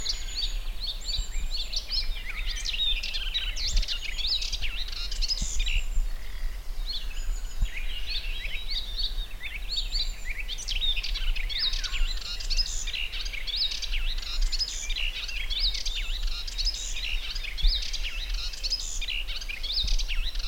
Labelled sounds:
Melodious Warbler (Hippolais polyglotta)
- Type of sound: song
- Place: Ailano, Provincia di Caserta, Campania, Italy
- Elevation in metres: 110
- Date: 2020-06-07 08:30